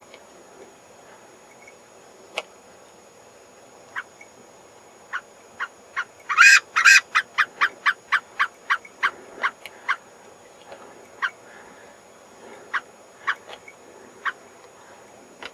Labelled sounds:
White-tailed Ptarmigan (Lagopus leucura)
- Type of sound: call
- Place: Mt. Elbert, Lake County, CO, United States
- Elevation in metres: 3660
- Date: 2007-06-16